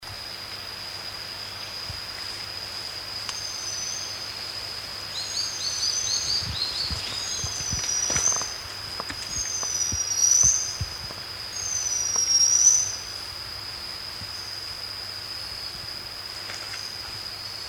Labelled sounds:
Andean Laniisoma (Laniisoma buckleyi)
- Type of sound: call, song
- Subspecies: buckleyi
- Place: Morona-Santiago: w-slope Cord. de Cutucú, Ecuador
- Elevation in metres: 1300
- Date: 2002-08-14 17:45